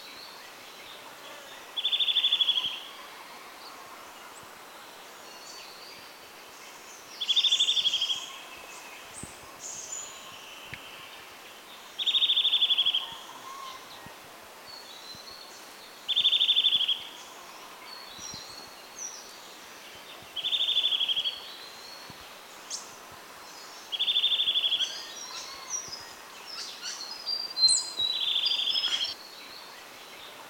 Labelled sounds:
Chestnut-bellied Nuthatch (Sitta cinnamoventris)
- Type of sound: song
- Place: below Sessni camp, EagleNest, India
- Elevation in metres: 1000
- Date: 2017-03-05 07:30
- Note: One in big tree along road between Sessni and Khellong, at 900m